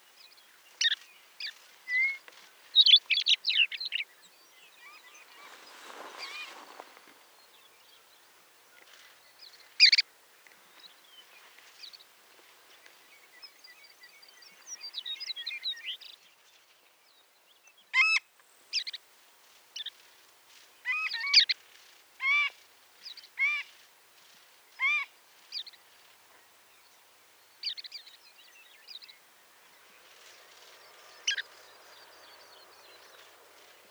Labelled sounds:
Chestnut-collared Longspur (Calcarius ornatus)
- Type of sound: call